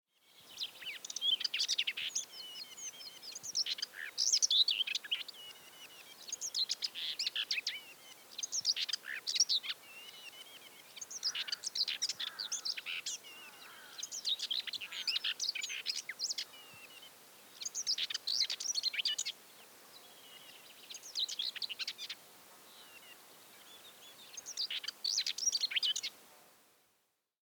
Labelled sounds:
Common Whitethroat (Curruca communis)
- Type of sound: song
- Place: Darkesh, Maneh Va Samalqan, North Khorasan Province, Iran
- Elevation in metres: 1700
- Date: 2022-04-29 15:35